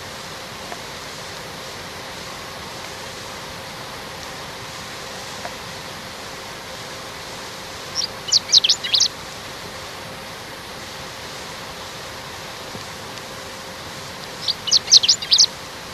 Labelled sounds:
Correndera Pipit (Anthus correndera)
- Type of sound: song